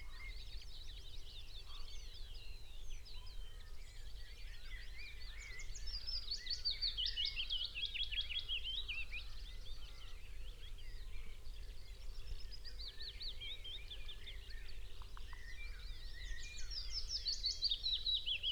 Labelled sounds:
Willow Warbler (Phylloscopus trochilus)
- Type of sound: song